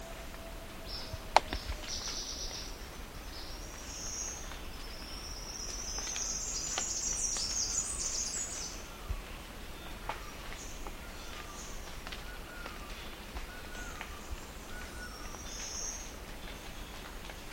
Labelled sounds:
Three-striped Warbler (Basileuterus tristriatus)